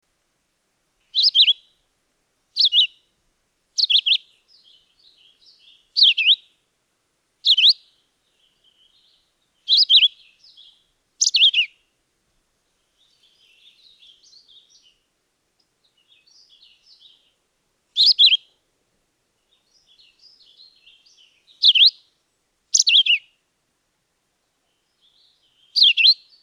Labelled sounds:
Philadelphia Vireo (Vireo philadelphicus)
- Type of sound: song
- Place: Pink Mountain Road, British Columbia, Canada
- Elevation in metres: 1100
- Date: 2014-06-01 09:00
- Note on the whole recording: song from the same bird as in XC189419 a few minutes after playback